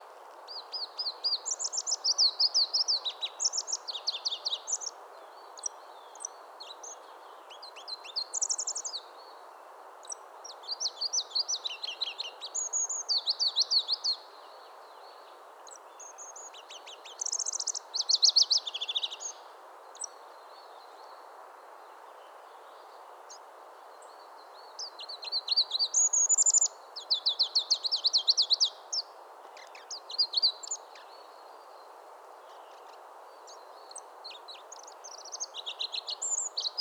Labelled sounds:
Pallas's Leaf Warbler (Phylloscopus proregulus)
- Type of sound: song
- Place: Dzhidinsky District, Buryatiya Republits, Russian Federation
- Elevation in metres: 1400
- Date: 2019-06-01 11:00